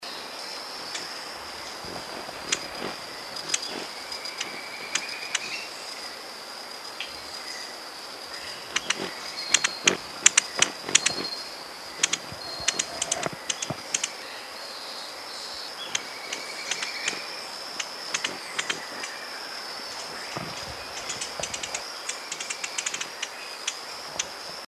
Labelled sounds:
Long-tailed Woodnymph (Thalurania watertonii)
- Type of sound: alarm call, wing sound
- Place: Estação Ecológica de Murici, Murici, Alagoas, Brazil
- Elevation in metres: 580
- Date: 2002-10-12 5:49